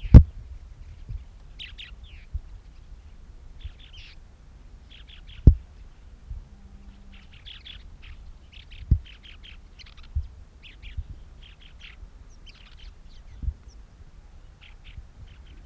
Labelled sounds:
South African Cliff Swallow (Petrochelidon spilodera)
- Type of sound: call